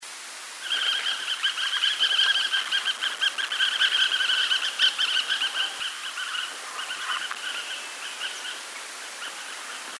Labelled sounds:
White-eared Parakeet (Pyrrhura leucotis)
- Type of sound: flight call
- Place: Reserva Biológica de Sooretama, ES, Brazil
- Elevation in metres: 60
- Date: 1998-10-29 18:15
- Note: humid lowland forest - small flock